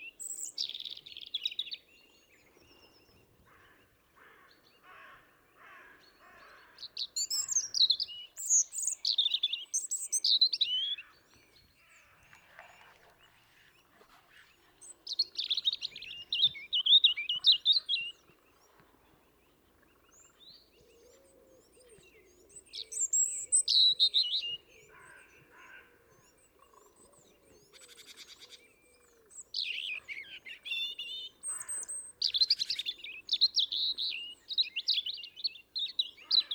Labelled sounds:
European Robin (Erithacus rubecula)
- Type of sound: song